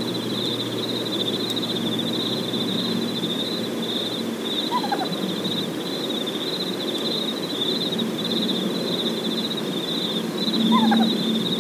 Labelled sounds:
Western Screech Owl (Megascops kennicottii)